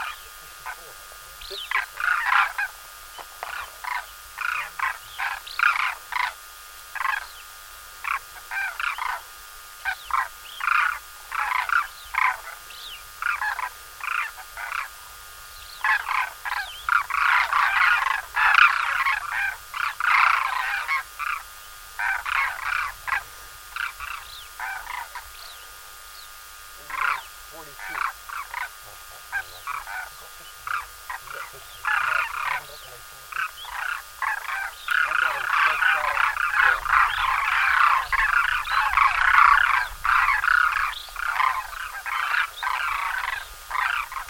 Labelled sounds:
Demoiselle Crane (Grus virgo)
- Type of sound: call